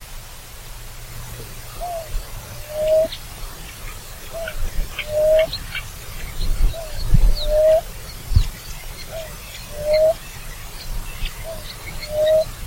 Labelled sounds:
Namaqua Dove (Oena capensis)
- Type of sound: call
- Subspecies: capensis
- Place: Boons, North West, South Africa
- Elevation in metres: 1500
- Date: 2015-07-11 08:15